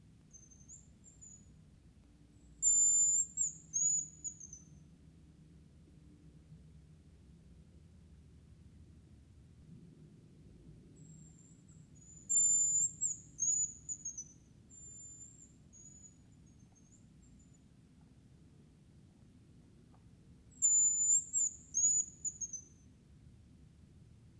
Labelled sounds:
Hazel Grouse (Tetrastes bonasia)
- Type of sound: song